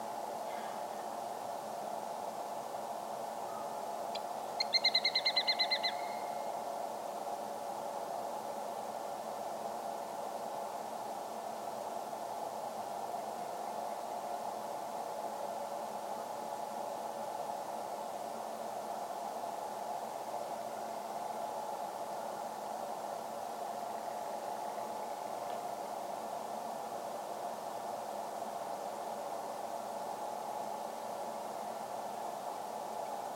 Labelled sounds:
Little Grebe (Tachybaptus ruficollis)
- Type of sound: flight call, nocturnal flight call
- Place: Bekemaheerd, Groningen, Groningen, Netherlands
- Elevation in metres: 0
- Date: 2020-05-05 02:00